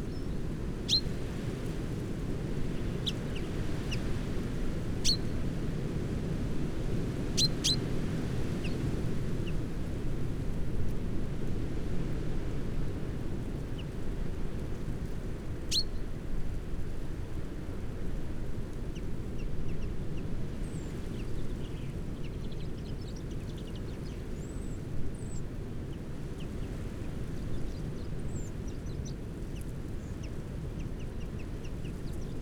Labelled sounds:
Common Chaffinch (Fringilla coelebs)
- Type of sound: call